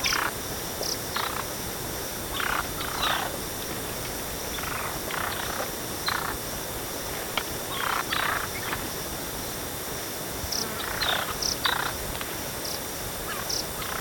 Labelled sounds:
Ashy-headed Laughingthrush (Argya cinereifrons)
- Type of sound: call